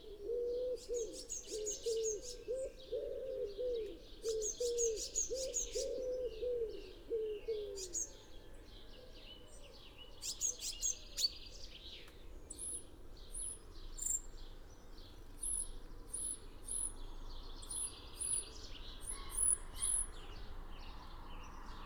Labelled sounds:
Eurasian Blue Tit (Cyanistes caeruleus)
- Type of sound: call